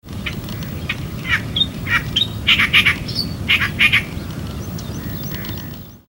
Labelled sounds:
Clamorous Reed Warbler (Acrocephalus stentoreus)
- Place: Navi Mumbai 1.00, India
- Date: 2011-02-25